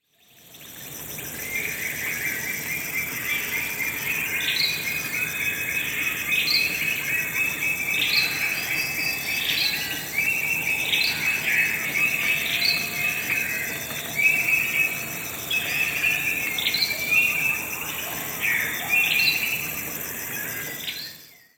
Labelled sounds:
Bat Hawk (Macheiramphus alcinus)
- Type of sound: call
- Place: near Borneo Rainforest Lodge, Danum Valley, Sabah, Malaysia
- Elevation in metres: 180
- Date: 2015-07-22 09:00